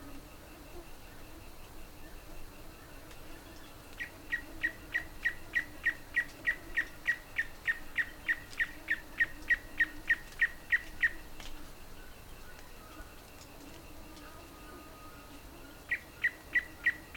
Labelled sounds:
Southern White-fringed Antwren (Formicivora grisea)